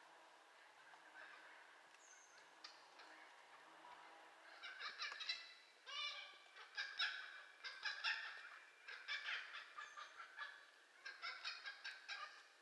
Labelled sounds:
Eared Quetzal (Euptilotis neoxenus)
- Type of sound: song